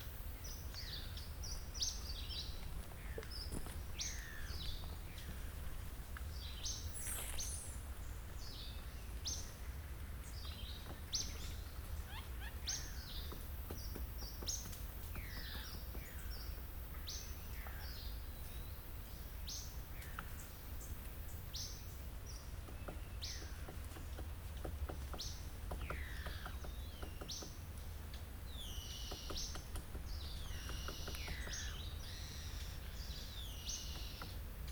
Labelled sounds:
Acadian Flycatcher (Empidonax virescens)
- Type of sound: call